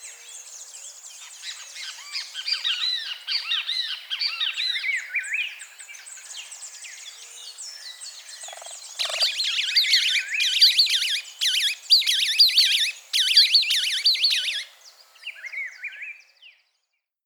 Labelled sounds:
Rusty-margined Flycatcher (Myiozetetes cayanensis)
- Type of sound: song